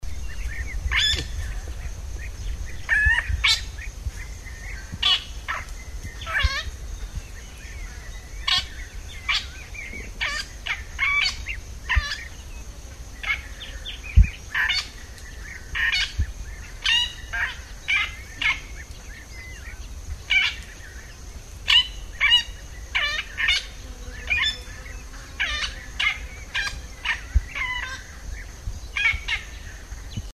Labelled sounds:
Fork-tailed Drongo (Dicrurus adsimilis)
- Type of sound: call
- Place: Kinjila, Angola
- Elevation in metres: 1100
- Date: 2019-09-24 07:00